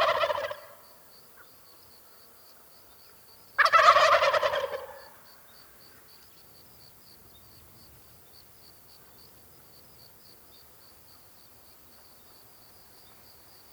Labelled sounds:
Wild Turkey (Meleagris gallopavo)
- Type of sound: call